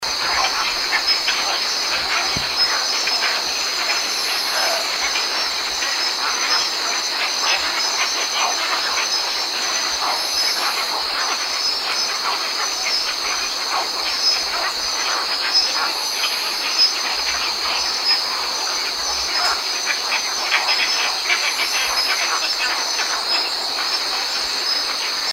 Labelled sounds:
Western Cattle Egret (Bubulcus ibis)
- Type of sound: call
- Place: Ankarafantsika National Park, Mahajanga Province, Madagascar
- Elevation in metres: 180
- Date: 2013-12-04 10:00
- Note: Large colony